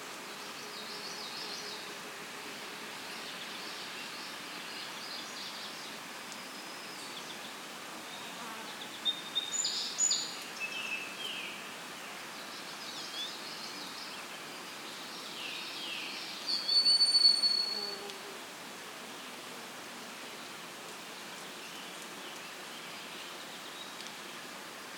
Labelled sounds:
Broad-winged Hawk (Buteo platypterus)
- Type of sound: call